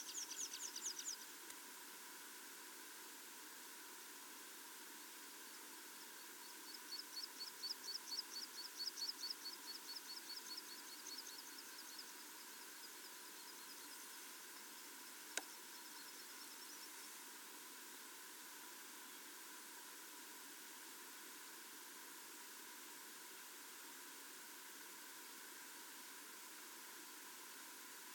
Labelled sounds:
Water Pipit (Anthus spinoletta)
- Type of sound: song